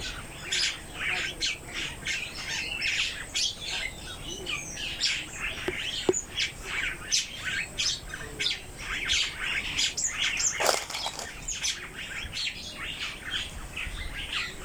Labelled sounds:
Lesser Blue-eared Starling (Lamprotornis chloropterus)